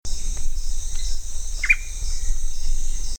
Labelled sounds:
Black-faced Antthrush (Formicarius analis)
- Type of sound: call
- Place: Pantiacolla Lodge, Manu, Madre de Dios, Peru
- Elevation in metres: 400
- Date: 2003-09-06 17:00